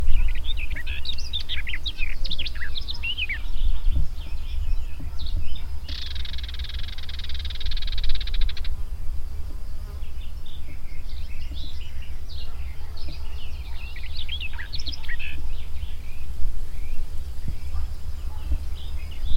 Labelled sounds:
Barred Warbler (Curruca nisoria)
- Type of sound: alarm call, call, song
- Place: Gmina Maszewo (near Rożnowo Nowogardzkie), Goleniów County, West Pomeranian Voivodeship, Poland
- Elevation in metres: 50
- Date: 2022-06-07 11:00
- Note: 2 singing males in an extensive agriculture landschape